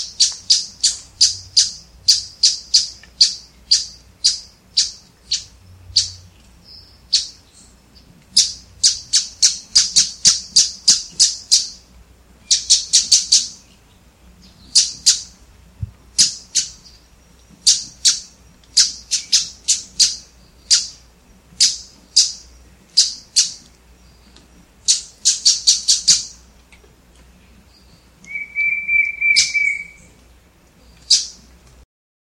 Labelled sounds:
Saw-billed Hermit (Ramphodon naevius)
- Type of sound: call